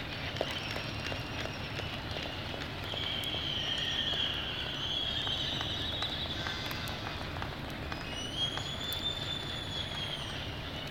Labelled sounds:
Laysan Albatross (Phoebastria immutabilis)